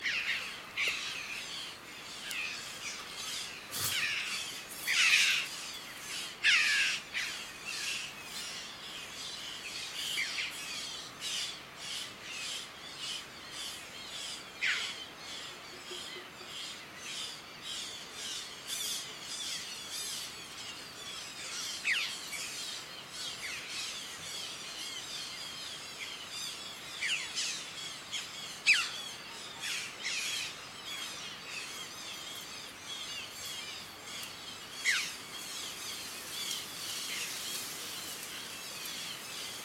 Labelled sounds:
Red-billed Chough (Pyrrhocorax pyrrhocorax)
- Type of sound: call, flight call
- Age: adult, juvenile
- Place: Lescun, Pyrénées-Atlantiques, Nouvelle-Aquitaine, France
- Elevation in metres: 850
- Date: 2020-07-24 16:00
- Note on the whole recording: Flock of more than 60 birds with juveniles foraging in a meadow and flying